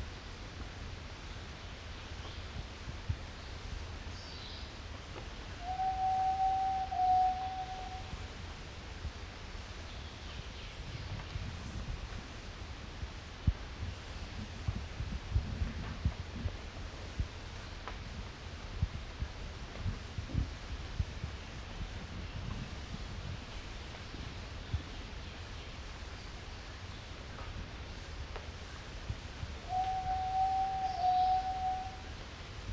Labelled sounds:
Slaty-breasted Tinamou (Crypturellus boucardi)
- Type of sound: Song